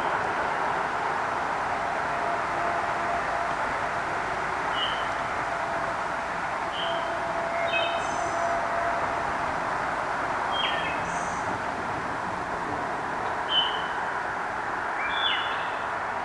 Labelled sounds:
Wood Thrush (Hylocichla mustelina)